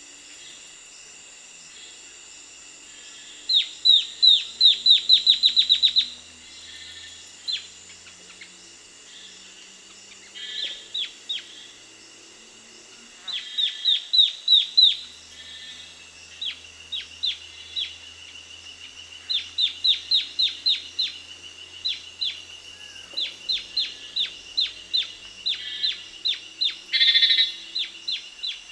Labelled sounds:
Dot-winged Antwren (Microrhopias quixensis)